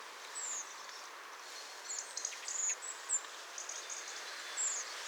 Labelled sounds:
Redwing (Turdus iliacus)
- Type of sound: flight call, zigzag call
- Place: Lège-Cap-Ferret, Gironde, Nouvelle-Aquitaine, France
- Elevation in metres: 10
- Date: 2019-10-21 09:00